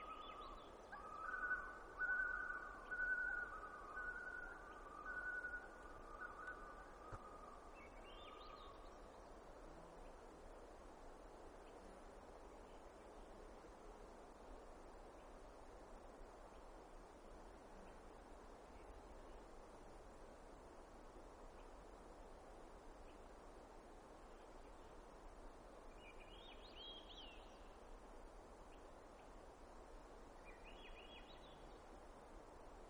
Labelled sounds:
Common Loon (Gavia immer)
- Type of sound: call